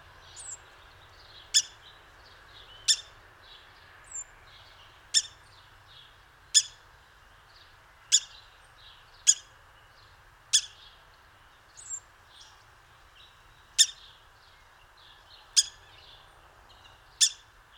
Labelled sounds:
Canyon Towhee (Melozone fusca)
- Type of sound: call